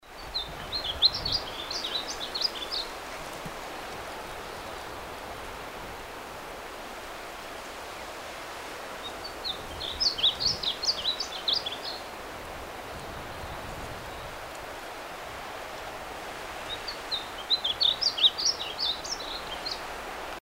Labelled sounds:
Painted Bunting (Passerina ciris)
- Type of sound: song
- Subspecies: pallidior
- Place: Warbler Vista, Balcones Canyonlands NWR, Williamson County, Texas, United States
- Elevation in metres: 360
- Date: 2013-06-27 09:30
- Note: Female plumaged bird